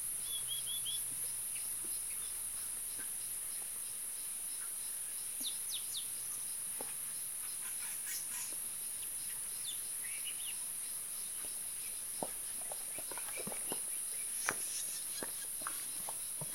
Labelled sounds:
Bronzed Drongo (Dicrurus aeneus)
- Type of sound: song
- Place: Fraser's Hill, Pahang, Malaysia
- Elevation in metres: 1300
- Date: 2018-06-10 11:30